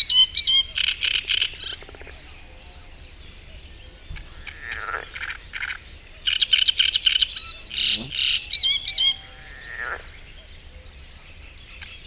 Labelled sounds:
Marsh Frog (Pelophylax ridibundus)
- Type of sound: advertisement call